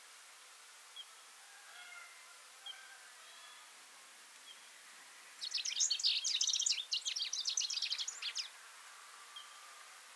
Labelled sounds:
Rufous-crowned Sparrow (Aimophila ruficeps)
- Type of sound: song